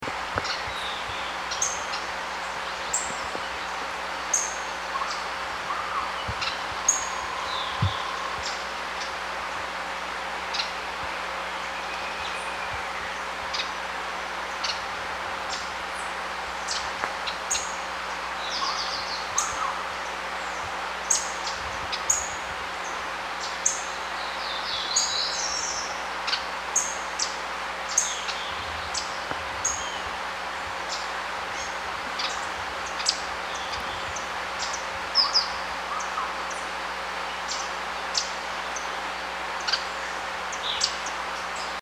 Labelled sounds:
Oustalet's Tyrannulet (Phylloscartes oustaleti)
- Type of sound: call
- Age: adult
- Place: Mata dos Caetés, Vargem Alta-ES, Espírito Santo, Brazil
- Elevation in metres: 950
- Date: 2020-11-27 06:00